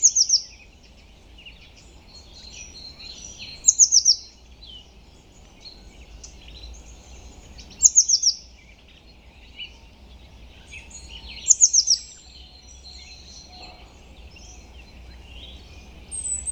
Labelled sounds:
Eurasian Blue Tit (Cyanistes caeruleus)
- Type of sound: song